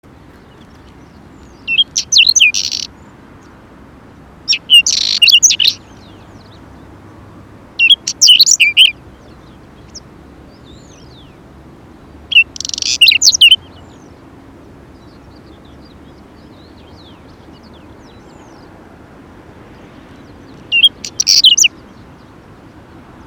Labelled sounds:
Whinchat (Saxicola rubetra)
- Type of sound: song
- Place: Cheboksary, gorod Cheboksary, Chuvashia, Russian Federation
- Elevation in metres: 150
- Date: 2015-05-31 05:30